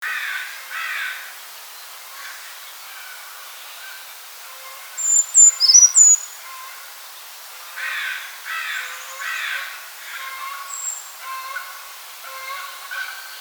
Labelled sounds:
Brown Creeper (Certhia americana)
- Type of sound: call, song
- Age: adult
- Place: Kelley Point Park, North Portland, Multnomah County, Oregon, United States
- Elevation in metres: 10
- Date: 2020-04-10 13:10